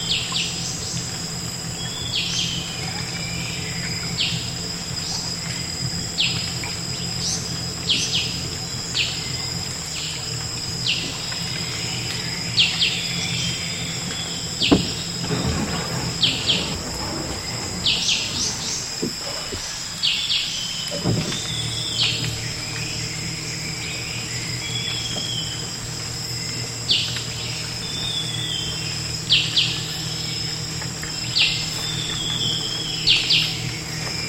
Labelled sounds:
Lesser Green Leafbird (Chloropsis cyanopogon)
- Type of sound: call